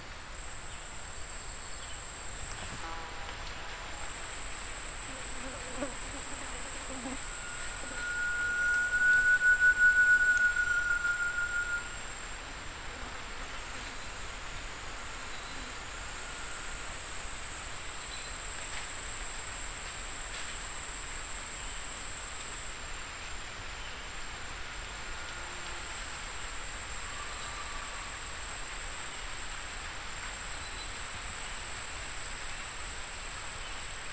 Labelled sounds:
Brazilian Tinamou (Crypturellus strigulosus)
- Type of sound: ID certainty 100%. (Archiv. tape 351 side A track 4 seq. A)